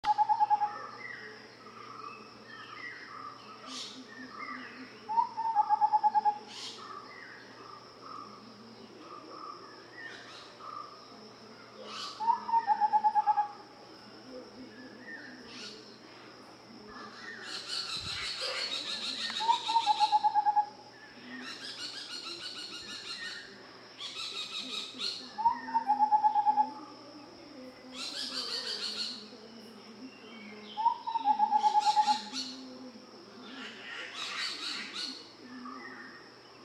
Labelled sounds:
Indian Scimitar Babbler (Pomatorhinus horsfieldii)
- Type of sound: call
- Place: Palar, Idukki, Kerala, India
- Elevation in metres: 1000
- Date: 2018-04-12 08:30
- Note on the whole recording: An Indian scimitar babbler was foraging through hibiscus fence when its call was recorded. The bird was seen through the foliage as it foraged along rapidly. Sex is not known. Sound recording is kept as original without any change